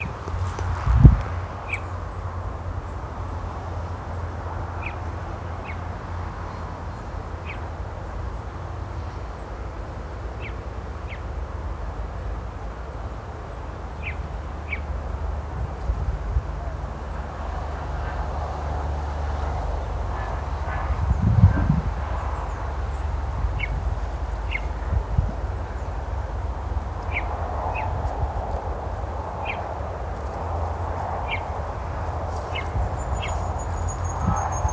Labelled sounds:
Southern White-fringed Antwren (Formicivora grisea)
- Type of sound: call
- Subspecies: grisea
- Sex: male
- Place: RVS Mata do Buraquinho, João Pessoa, Paraíba, Brazil
- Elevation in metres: 20
- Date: 2017-08-20 05:49
- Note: In savanna vegetation, on the edge of the forest